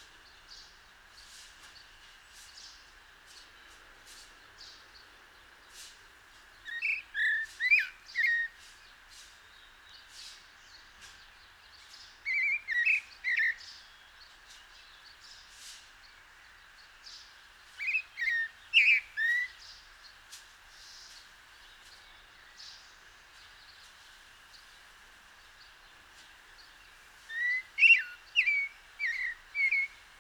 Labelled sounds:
Rufous-backed Thrush (Turdus rufopalliatus)
- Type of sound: song